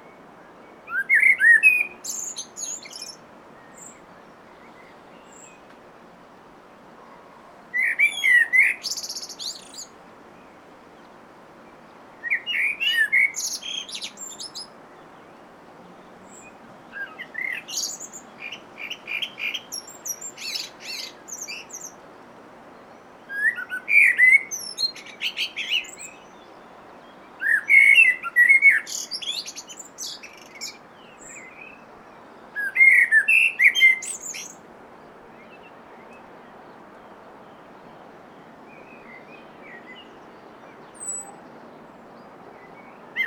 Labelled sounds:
Common Blackbird (Turdus merula)
- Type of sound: song